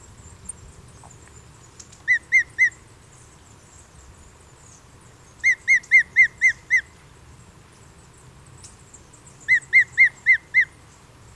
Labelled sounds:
Smoky Bush Tyrant (Myiotheretes fumigatus)
- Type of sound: call